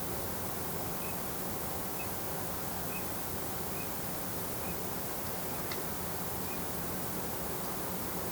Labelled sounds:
Eurasian Teal (Anas crecca)
- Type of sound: nocturnal flight call
- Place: Amersfoort, Amersfoort, Utrecht, Netherlands
- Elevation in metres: 30
- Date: 2021-04-05 02:05